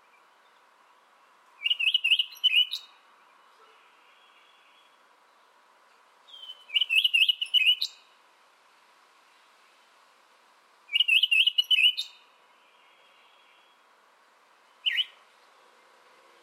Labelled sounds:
Olive Thrush (Turdus olivaceus)
- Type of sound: call